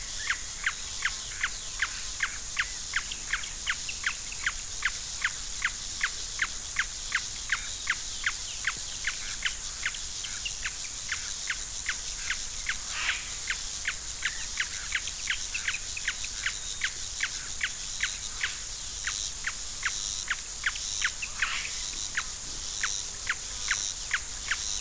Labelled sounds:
Black-bellied Antwren (Formicivora melanogaster)